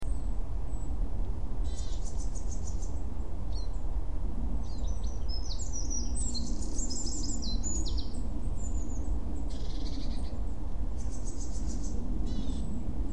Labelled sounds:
Willow Tit (Poecile montanus)
- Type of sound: call
- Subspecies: kleinschmidti
- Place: Bagmere Nature Reserve, Cheshire, United Kingdom
- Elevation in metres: 80
- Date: 2018-02-22 12:30